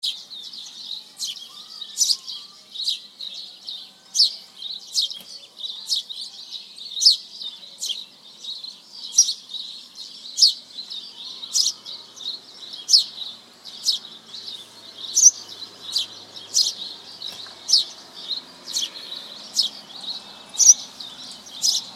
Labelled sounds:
House Sparrow (Passer domesticus)
- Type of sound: song
- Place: Langebaan Country Estate, Western Cape, South Africa
- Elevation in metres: 10
- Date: 2017-09-30 05:30
- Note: Lots of Cape Sparrows singing in the background, and some soft music. Singing while hopping about in a parking lot at first light